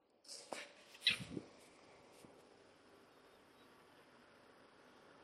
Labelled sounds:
Indian Roller (Coracias benghalensis)
- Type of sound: call
- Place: Bhusawal, Jalgaon, Maharashtra, India
- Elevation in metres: 220
- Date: 2016-12-05